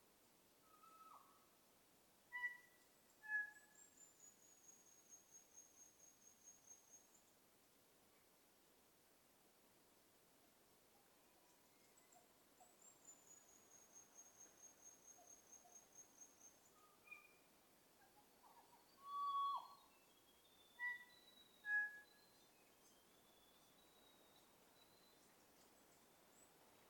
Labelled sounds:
North Island Kokako (Callaeas wilsoni)
- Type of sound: song